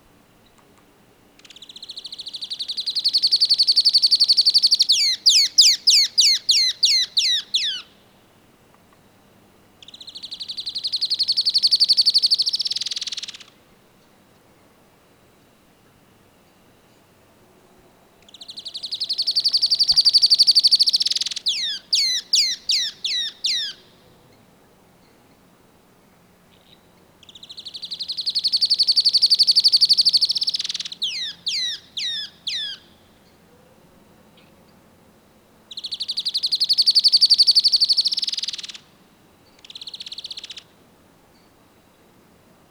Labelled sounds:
Long-tailed Cinclodes (Cinclodes pabsti)
- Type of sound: song
- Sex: male
- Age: adult
- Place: SF de Paula, Rio Grande do Sul, Brazil
- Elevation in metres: 900
- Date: 2023-08-05 18:00